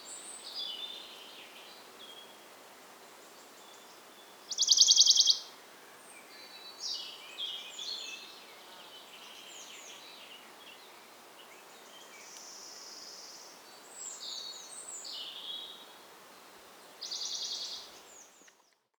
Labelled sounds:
Western Bonelli's Warbler (Phylloscopus bonelli)
- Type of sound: song